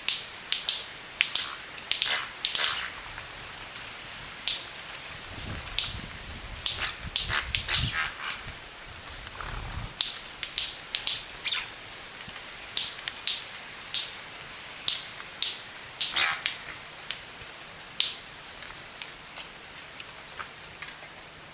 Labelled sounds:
White-bearded Manakin (Manacus manacus)